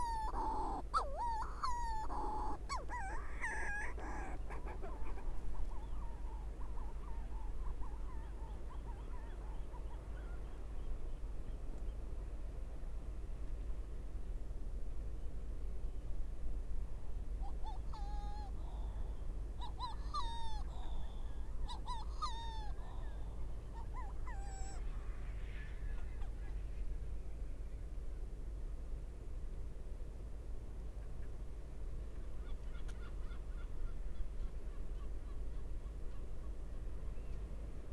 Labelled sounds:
Manx Shearwater (Puffinus puffinus)